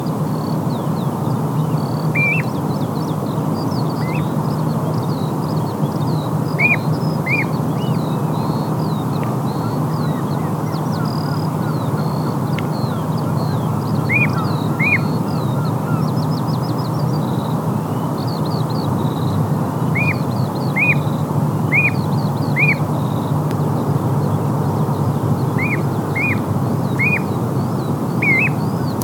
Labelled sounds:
Common Ringed Plover (Charadrius hiaticula)
- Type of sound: call
- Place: Alturlie, Highland Council, Scotland, United Kingdom
- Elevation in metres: 10
- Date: 2020-05-29 10:00
- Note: Calling as it wandered around in the sea weed around c.10m away